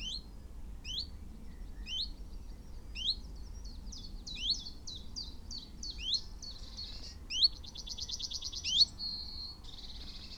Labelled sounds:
Common Chiffchaff (Phylloscopus collybita)